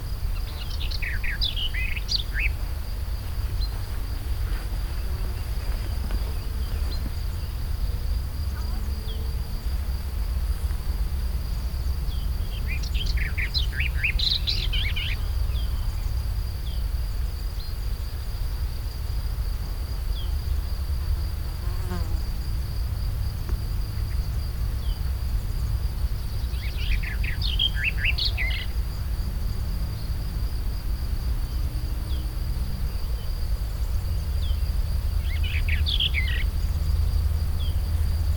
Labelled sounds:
Barred Warbler (Curruca nisoria)
- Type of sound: song, subsong
- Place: Caprino Veronese, Province of Verona, Veneto, Italy
- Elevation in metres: 1300
- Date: 2023-06-18 10:35